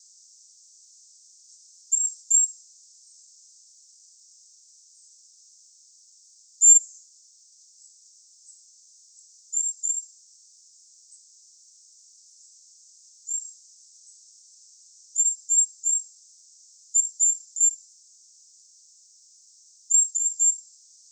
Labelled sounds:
Common Firecrest (Regulus ignicapilla)
- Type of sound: contact call
- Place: Nijensleek, Westerveld, Drenthe, Netherlands
- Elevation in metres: 10
- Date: 2019-10-18 11:30
- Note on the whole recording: strong high pass, low pass, normalized, amplified